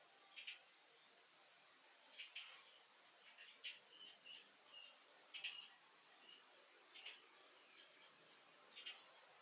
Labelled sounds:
Eurasian Magpie (Pica pica)
- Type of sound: call
- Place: Marseille, Bouches-du-Rhône, Provence-Alpes-Côte d'Azur, France
- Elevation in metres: 110
- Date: 2019-06-09 11:54